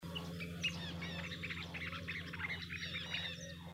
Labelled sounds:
Masked Water Tyrant (Fluvicola nengeta)
- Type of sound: song
- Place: Patrocínio, Minas Gerais State, Brazil
- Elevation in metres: 950
- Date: 2021-06-07 08:00